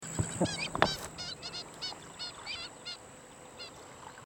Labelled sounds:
Fulvous Whistling Duck (Dendrocygna bicolor)
- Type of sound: flight call
- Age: adult
- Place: Mostardas, State of Rio Grande do Sul, Brazil
- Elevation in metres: 10
- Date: 2019-11-22 06:30